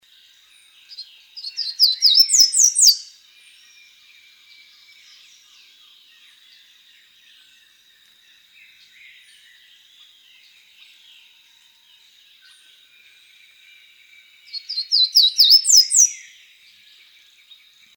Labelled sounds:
Golden-crowned Warbler (Basileuterus culicivorus)
- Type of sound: song
- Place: Intervales State Park. Carmo road, Brazil
- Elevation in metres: 900
- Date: 2003-10-08 07:10